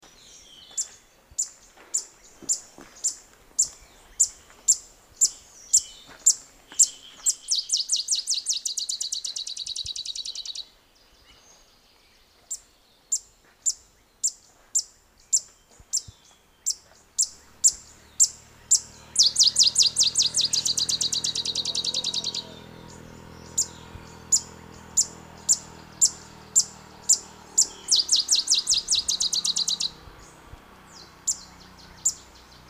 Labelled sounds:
Moustached Brushfinch (Atlapetes albofrenatus)
- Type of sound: song
- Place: Hormiguero (Recurvebill Bushbird) ProAves reserve, Colombia
- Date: 2010-04-20